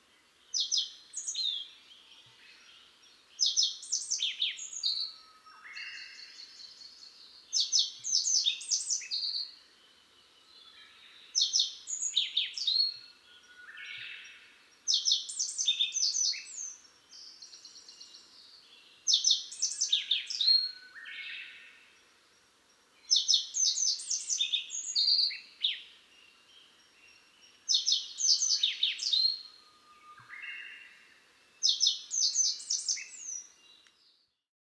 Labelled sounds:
Yellow Bunting (Emberiza sulphurata)
- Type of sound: song